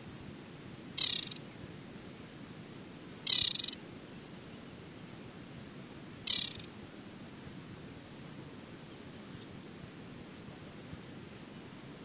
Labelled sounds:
Aquatic Warbler (Acrocephalus paludicola)
- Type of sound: song